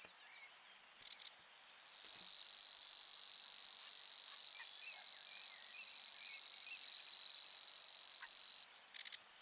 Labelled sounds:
Savi's Warbler (Locustella luscinioides)
- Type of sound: song
- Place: Arrondissement de Montmorillon (near Saulgé), Vienne, Nouvelle-Aquitaine, France
- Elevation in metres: 130
- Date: 2022-04-09 10:00